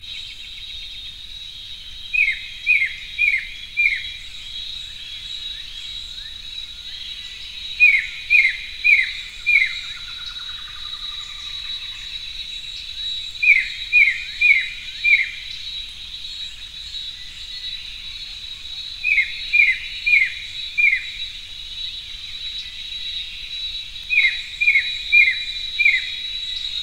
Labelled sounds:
Red-crowned Ant Tanager (Habia rubica)